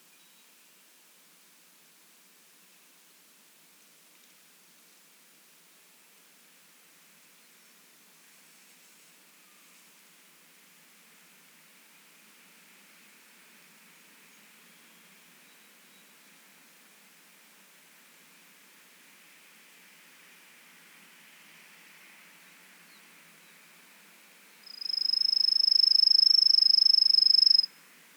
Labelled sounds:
Chipping Sparrow (Spizella passerina)
- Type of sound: song